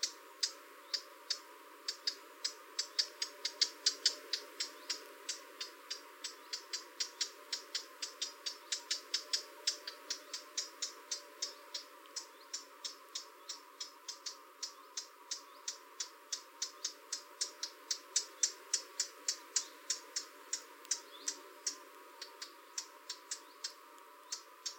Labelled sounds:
Eurasian Blackcap (Sylvia atricapilla)